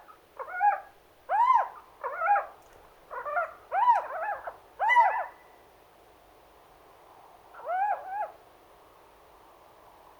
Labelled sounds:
Little Owl (Athene noctua)
- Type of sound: song